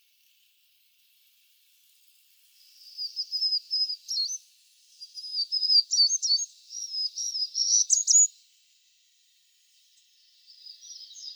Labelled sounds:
Townsend's Warbler (Setophaga townsendi)